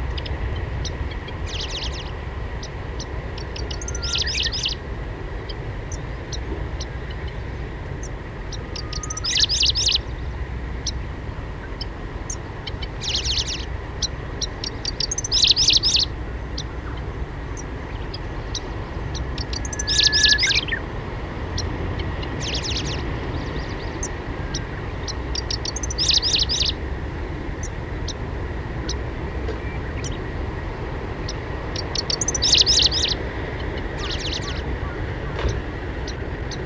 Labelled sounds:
Styan's Grasshopper Warbler (Helopsaltes pleskei)
- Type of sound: song